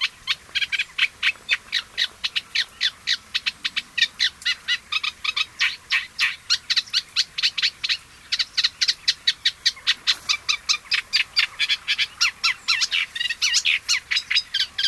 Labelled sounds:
Eurasian Reed Warbler (Acrocephalus scirpaceus)
- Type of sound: song